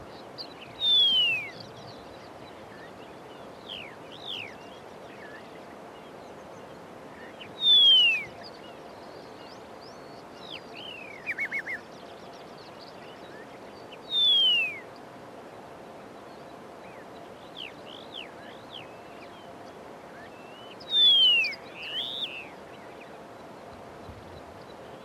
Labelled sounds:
Karoo Long-billed Lark (Certhilauda subcoronata)
- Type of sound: call
- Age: adult
- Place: Aberdeen Plain, Western District, Eastern Cape, South Africa
- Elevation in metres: 480
- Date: 2020-02-08 10:30
- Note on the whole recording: Bird seen calling from low bushes in an open plain in mid summer